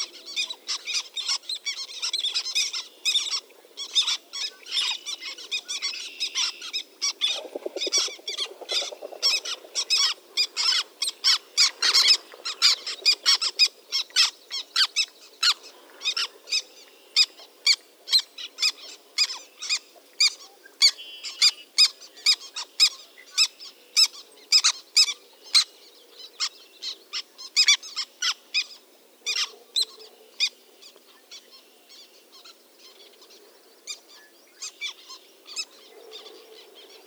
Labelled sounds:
Black Tern (Chlidonias niger)